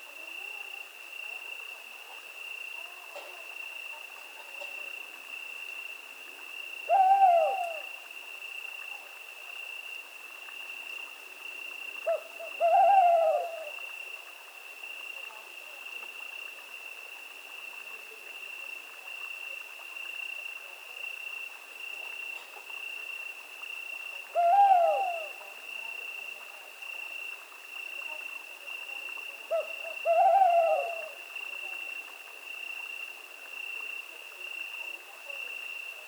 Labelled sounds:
Tawny Owl (Strix aluco)
- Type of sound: call